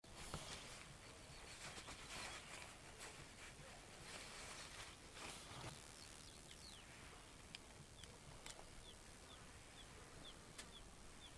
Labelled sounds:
Pink-backed Pelican (Pelecanus rufescens)
- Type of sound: call
- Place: Kalabo, Western Province, Zambia
- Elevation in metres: 1000
- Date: 2022-05-18 17:00
- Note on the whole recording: Recording made of a flock of approx. 20 Pink-backed Pelicans including several immatures resting on the shoreline at a large pond in the company of large numbers of African Spoonbills, Yellow-billed Storks and a few Great Egrets. Photos available